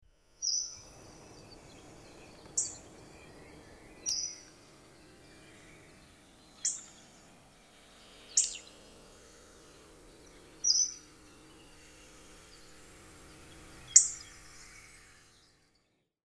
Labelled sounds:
Hawfinch (Coccothraustes coccothraustes)
- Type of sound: call
- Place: Rotlia Stange, County of Hedmark, Norway
- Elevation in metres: 150
- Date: 2013-05-17 17:30